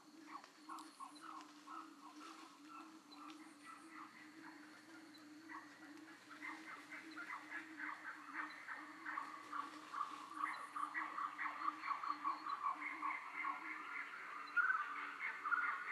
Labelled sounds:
Blue-winged Kookaburra (Dacelo leachii)
- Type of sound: song